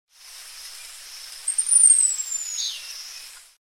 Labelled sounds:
Green-and-black Fruiteater (Pipreola riefferii)
- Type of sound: song
- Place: Colonia Tovar area, Aragua, Venezuela
- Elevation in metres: 1800
- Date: 1997-03-01 09:00
- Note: ID certainty 100%. (Archiv. tape 53 side B track 20 seq. B)